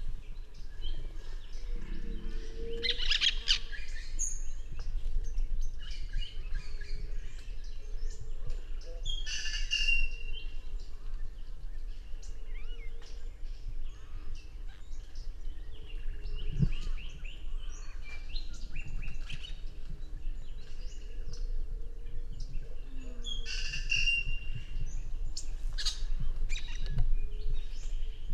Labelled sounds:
Mexican Cacique (Cassiculus melanicterus)